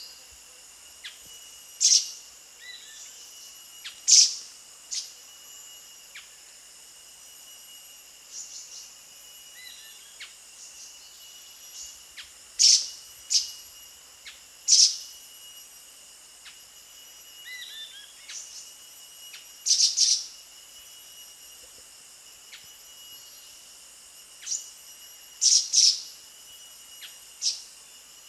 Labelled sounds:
Streaked Bulbul (Ixos malaccensis)
- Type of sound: song